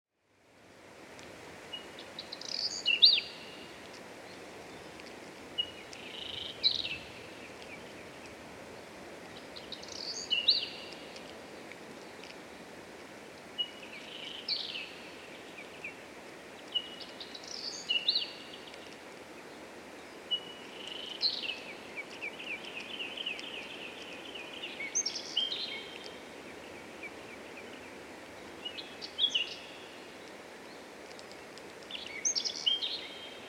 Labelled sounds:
Whinchat (Saxicola rubetra)
- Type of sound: song
- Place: Storsjödeltat, Ljungdalen Jämtland, Sweden
- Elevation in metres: 550
- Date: 2022-06-02 00:30